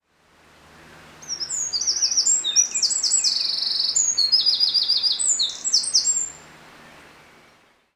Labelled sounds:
Eurasian Wren (Troglodytes troglodytes)
- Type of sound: song
- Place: Rochefort-Samson, Drôme, Rhône-Alpes, France
- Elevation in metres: 380
- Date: 2015-06-18 20:30